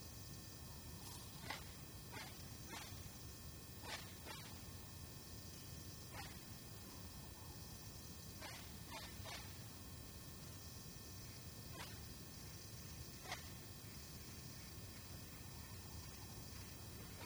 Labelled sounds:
Halmahera Paradise-crow (Lycocorax pyrrhopterus)
- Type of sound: call